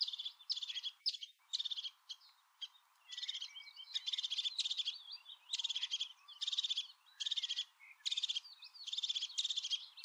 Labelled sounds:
European Crested Tit (Lophophanes cristatus)
- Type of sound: song
- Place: Oder-Spree (near Spreenhagen), Brandenburg, Germany
- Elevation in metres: 40
- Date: 2022-04-24 06:09